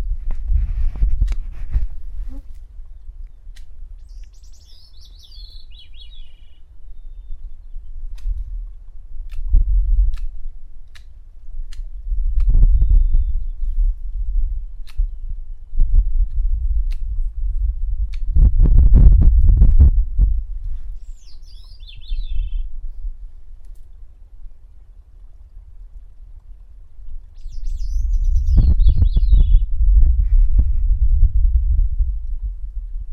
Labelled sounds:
Grey-cheeked Thrush (Catharus minimus)
- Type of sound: song